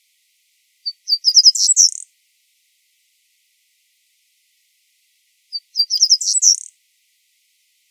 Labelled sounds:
Cinnamon-breasted Bunting (Emberiza tahapisi)
- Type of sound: call
- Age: adult
- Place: City of Matlosana (near Potchefstroom), Southern DC, North West, South Africa
- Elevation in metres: 1400
- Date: 2020-12-27 15:00
- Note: Perched on old telephone wires next to road